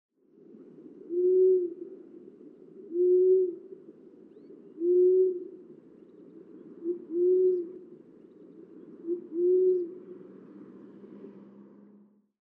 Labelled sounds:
White-collared Pigeon (Columba albitorques)
- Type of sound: song
- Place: Sululta plain, Ethiopia
- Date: 2015-11-30 12:00